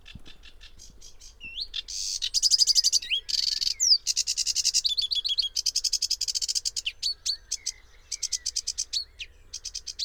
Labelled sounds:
Sedge Warbler (Acrocephalus schoenobaenus)
- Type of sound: song
- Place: Ryedale District (near Helperthorpe), North Yorkshire, England, United Kingdom
- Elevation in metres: 80
- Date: 2023-05-11 07:00